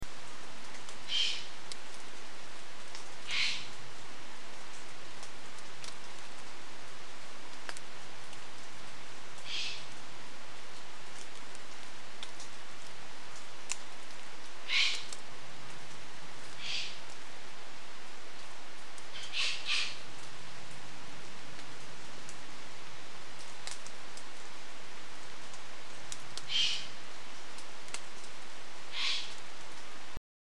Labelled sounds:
Eurasian Eagle-Owl (Bubo bubo)
- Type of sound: begging call
- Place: Flüh, Dorneck, Solothurn, Switzerland
- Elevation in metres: 420
- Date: 2017-07-02 22:00
- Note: At least 2 young